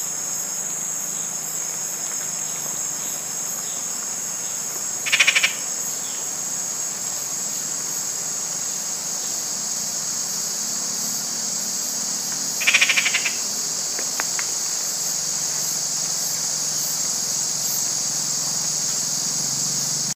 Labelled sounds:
Halmahera Cuckooshrike (Edolisoma parvulum)
- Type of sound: call